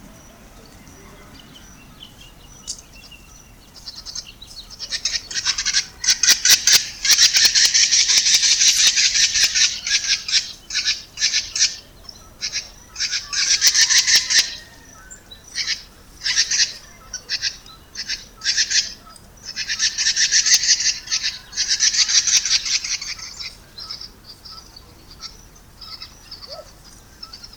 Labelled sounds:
Brown Babbler (Turdoides plebejus)
- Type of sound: call, flight call
- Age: adult
- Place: University Campus, Maiduguri, Borno, Nigeria
- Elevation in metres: 340
- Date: 2020-11-11 16:00